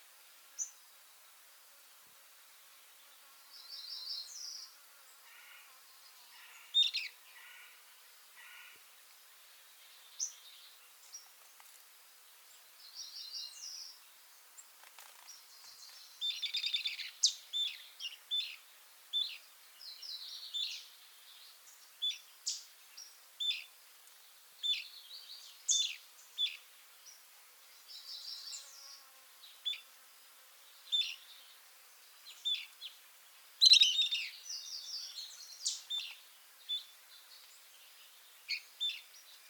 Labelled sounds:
Northern Beardless Tyrannulet (Camptostoma imberbe)
- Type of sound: call